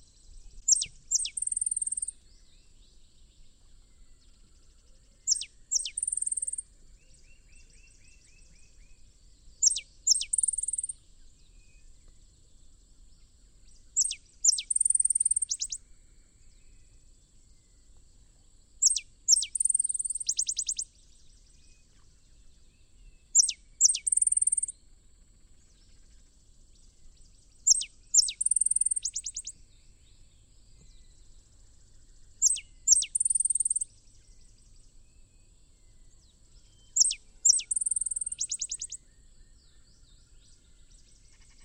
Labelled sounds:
Black-chested Sparrow (Peucaea humeralis)
- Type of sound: song